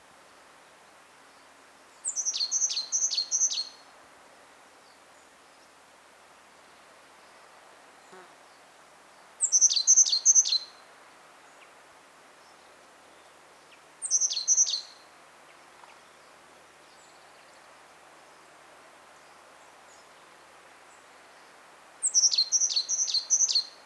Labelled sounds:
African Blue Tit (Cyanistes teneriffae)